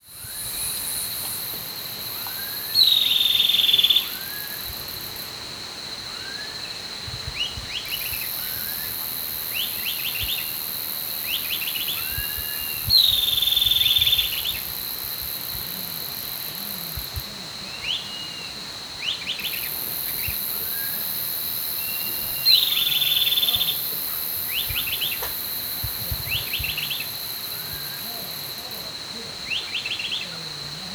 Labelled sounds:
Streak-headed Woodcreeper (Lepidocolaptes souleyetii)
- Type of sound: song
- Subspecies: lineaticeps
- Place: Cacique Térama Natural reserve, vereda Térama, El Peñón, Cundinamarca, Colombia
- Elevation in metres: 1500
- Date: 2021-05-09 12:00